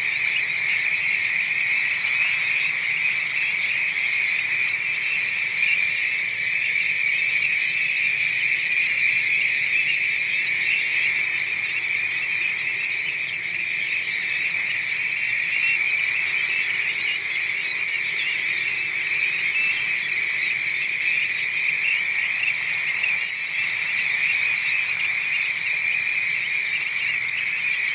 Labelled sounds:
European Golden Plover (Pluvialis apricaria)
- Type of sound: flock calls